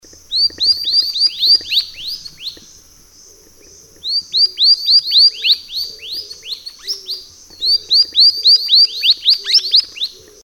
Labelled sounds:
Scarlet Minivet (Pericrocotus speciosus)
- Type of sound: call
- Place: Sattal, Nainital, Uttarakhand, India
- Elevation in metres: 1300
- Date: 2013-05-21 14:30